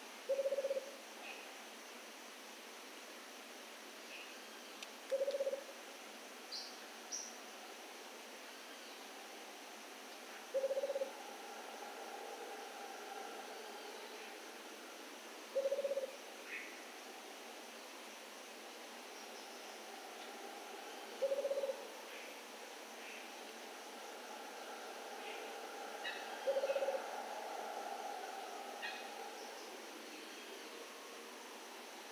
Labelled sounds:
Rufous-capped Motmot (Baryphthengus ruficapillus)
- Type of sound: song